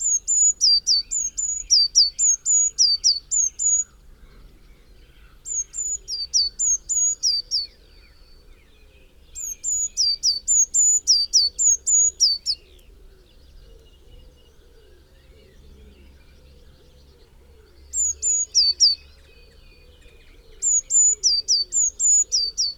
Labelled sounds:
Eurasian Blue Tit (Cyanistes caeruleus)